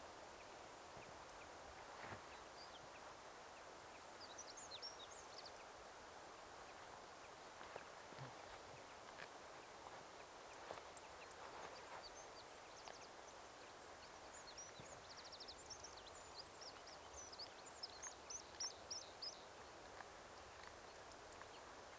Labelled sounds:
Eurasian Wren (Troglodytes troglodytes)
- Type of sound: song